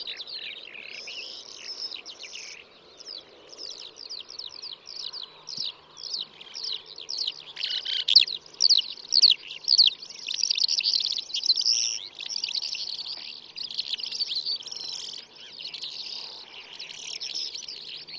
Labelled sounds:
Calandra Lark (Melanocorypha calandra)